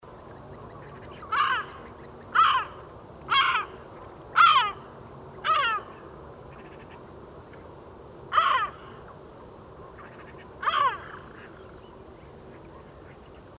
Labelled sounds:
Yellow-legged Gull (Larus michahellis)
- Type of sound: flight call
- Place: Fraga, Baix Cinca, Aragó, Spain
- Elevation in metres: 100
- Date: 2024-01-28 13:00